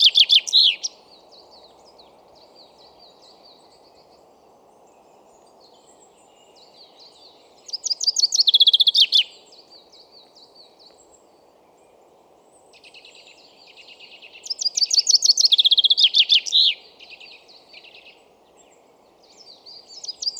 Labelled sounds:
Common Chaffinch (Fringilla coelebs)
- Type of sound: song